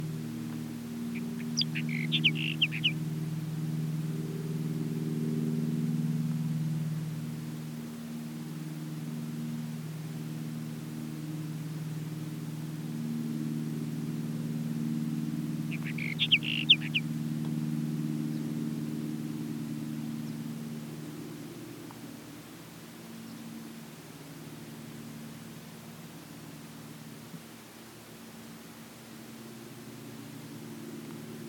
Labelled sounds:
Bell's Sparrow (Artemisiospiza belli)
- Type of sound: call, song
- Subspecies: canescens
- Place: 215th East/Ave. I, Antelope Valley, Los Angeles County, California, United States
- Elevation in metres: 900
- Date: 2020-12-06 13:02